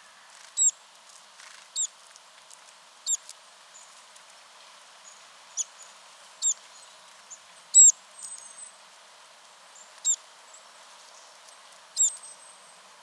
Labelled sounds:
European Crested Tit (Lophophanes cristatus)
- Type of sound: begging call